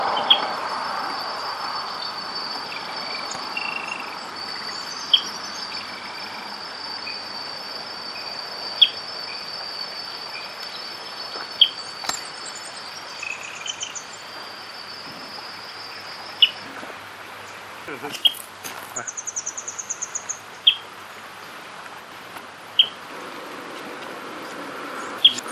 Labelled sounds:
Small-billed Elaenia (Elaenia parvirostris)
- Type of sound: song
- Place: Abadiânia, Goiás, Rio capivari, Brazil
- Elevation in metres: 8
- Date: 2019-06-29 8:23